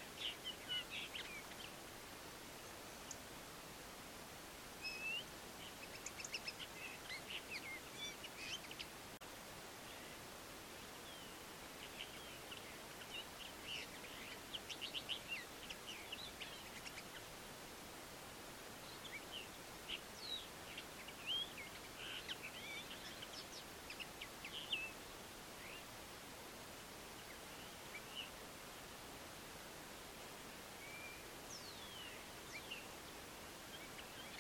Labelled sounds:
Common Linnet (Linaria cannabina)